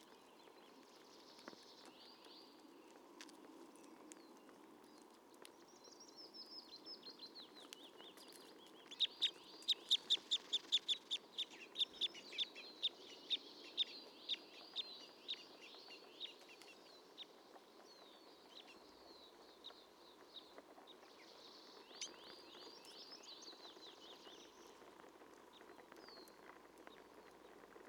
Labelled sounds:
Parrot Crossbill (Loxia pytyopsittacus)
- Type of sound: call